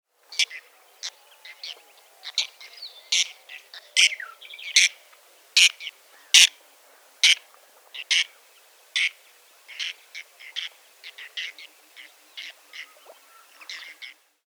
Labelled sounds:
Whiskered Tern (Chlidonias hybrida)
- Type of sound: flight call
- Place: Chikuni, Bangweulu, Zambia
- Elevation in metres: 1200
- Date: 2020-07-23